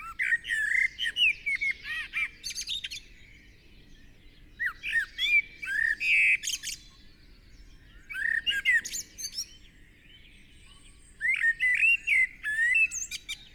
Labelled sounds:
Common Blackbird (Turdus merula)
- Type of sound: song